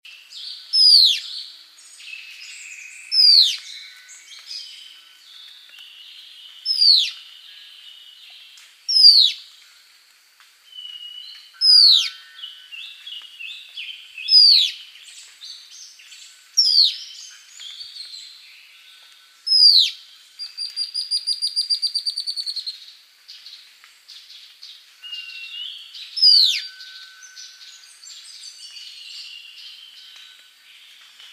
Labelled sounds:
Roraiman Antbird (Myrmelastes saturatus)
- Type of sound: call, song
- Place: La Escalera, Bolívar, Venezuela
- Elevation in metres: 1400
- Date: 2009-03-27